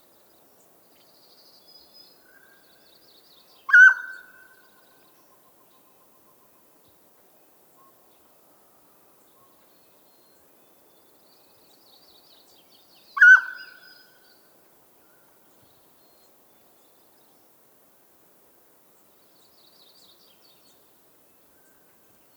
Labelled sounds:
Mountain Quail (Oreortyx pictus)
- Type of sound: song